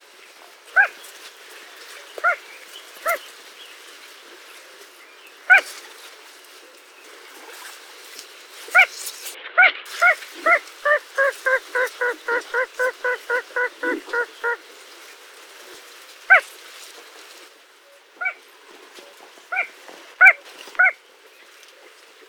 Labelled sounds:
Little Crake (Zapornia parva)
- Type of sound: call, song
- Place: Gorgova, Comuna Maliuc, Județul Tulcea, Romania
- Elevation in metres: 0
- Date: 2014-05-08 10:30